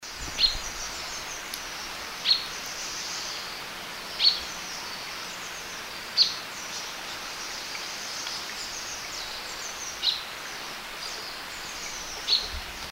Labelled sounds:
White-tailed Nuthatch (Sitta himalayensis)
- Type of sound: song
- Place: Kori La, Mongar, Bhutan
- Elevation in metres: 2000
- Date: 2012-11-19 15:00